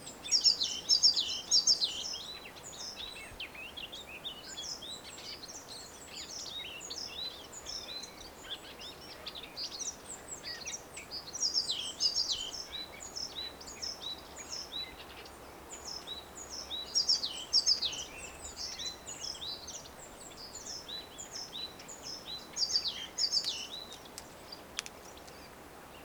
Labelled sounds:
African Blue Tit (Cyanistes teneriffae)
- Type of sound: song